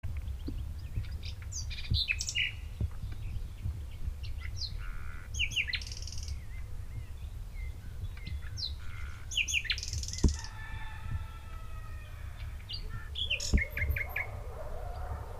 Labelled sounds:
Common Nightingale (Luscinia megarhynchos)
- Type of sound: song
- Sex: male
- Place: lora del río, sevilla, andalucía, Spain
- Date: 2014-05-10
- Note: Mediterranean mixed forest with Olea europaea, Quercus Spp. and Pinus Pinea with bushes of Mirtus Comunis, Cistus Spp., and another species. Bosque mediterráneo de olivos, pinos y encinas mezclado con abundante matorral de jara, mirto y otras especies